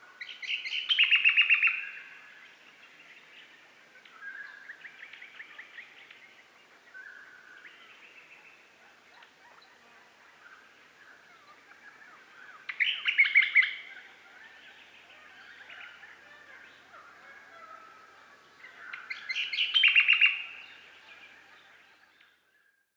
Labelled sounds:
Brown Honeyeater (Lichmera indistincta)
- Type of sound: song